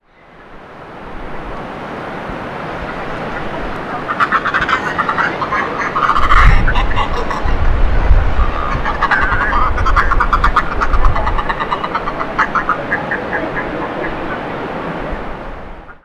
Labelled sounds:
Northern Fulmar (Fulmarus glacialis)
- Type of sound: call
- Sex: female, male
- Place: Clare, County Clare, Ireland
- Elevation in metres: 170
- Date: 2017-05-25 14:00